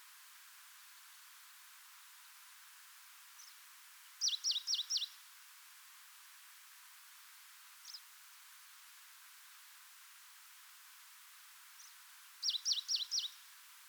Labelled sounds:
Dusky Warbler (Phylloscopus fuscatus)
- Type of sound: song